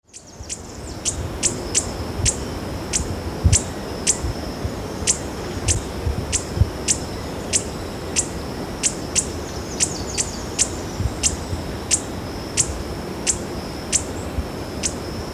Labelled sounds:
Hoary Puffleg (Haplophaedia lugens)
- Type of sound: call
- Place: Carchi: Chilma, Ecuador
- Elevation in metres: 2090
- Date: 2002-02-20 08:10